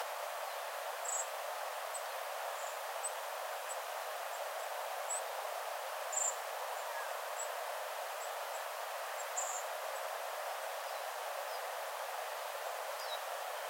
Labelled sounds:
Common Blackbird (Turdus merula)
- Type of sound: call
- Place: Augsburg, Siebentischwald, Gassen Geräumt, Germany
- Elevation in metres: 500
- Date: 2016-01-16 11:00
- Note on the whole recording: "dook call & sharp high pitched call 'sri'" - in mixed forest - sound was trapped